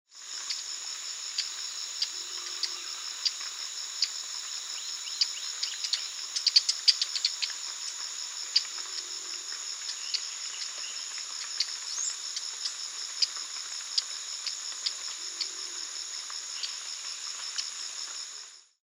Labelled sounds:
Yellow-eared Spiderhunter (Arachnothera chrysogenys)
- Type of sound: call
- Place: Kawag Danum, Sabah, Borneo, Malaysia
- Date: 2017-02-18 08:30
- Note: Either this species or Spectacled Spiderhunter, as both species were in the canopy of this tree. Based on voice, most likely present species